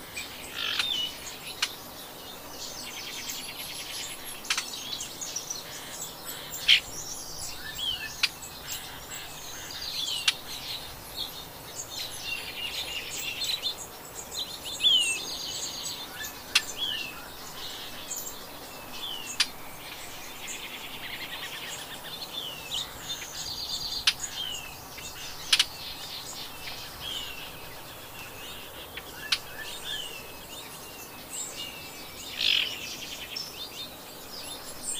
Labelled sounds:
Hooded Oriole (Icterus cucullatus)
- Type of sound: call